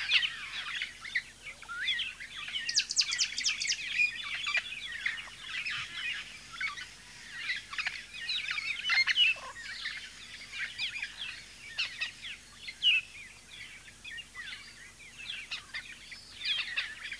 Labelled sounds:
Red-lored Amazon (Amazona autumnalis)
- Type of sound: call